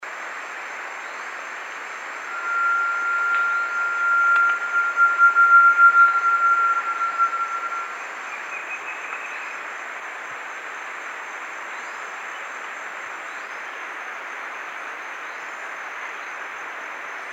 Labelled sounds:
Brazilian Tinamou (Crypturellus strigulosus)
- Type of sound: song
- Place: Rio Juruena, Parque Nacional do Juruena, Apiacás, Mato Grosso, Brazil
- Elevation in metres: 130
- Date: 2008-03-04 9:00
- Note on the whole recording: DCB 612-16, natural and after play-back